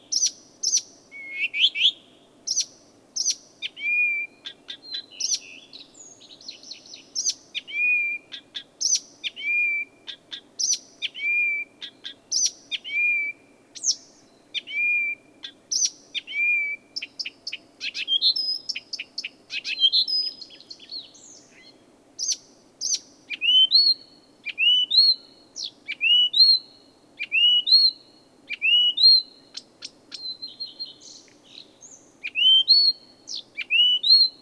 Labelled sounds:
Blyth's Reed Warbler (Acrocephalus dumetorum)